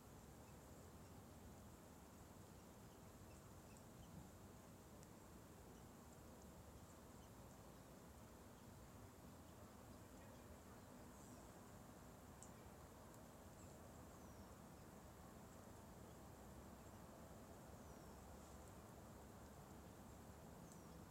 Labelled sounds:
Water Rail (Rallus aquaticus)
- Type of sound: call